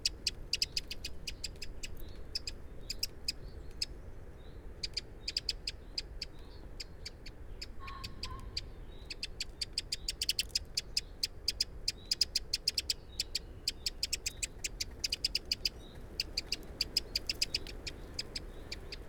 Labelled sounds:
Eurasian Wren (Troglodytes troglodytes)
- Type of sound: call